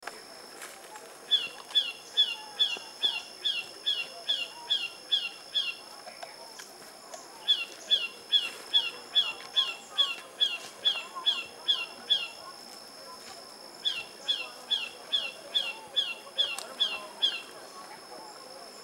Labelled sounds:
Rwenzori Apalis (Oreolais ruwenzorii)
- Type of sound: song
- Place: Ruhija, Bwindi Impenetrable Forest, Kisoro, Western Region, Uganda
- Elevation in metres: 2400
- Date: 2002-08-21 17:30
- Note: Singing from a branch near the ground